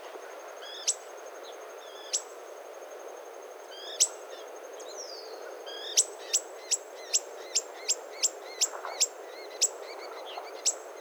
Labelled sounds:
Baird's Flycatcher (Myiodynastes bairdii)
- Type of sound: call
- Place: Ayampe, Manabi, Ecuador
- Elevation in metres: 220
- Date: 2023-01-25 18:00